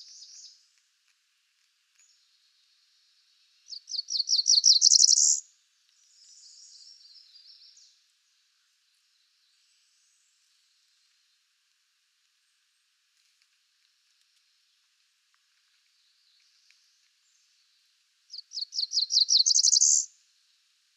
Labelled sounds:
Cerulean Warbler (Setophaga cerulea)
- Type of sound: song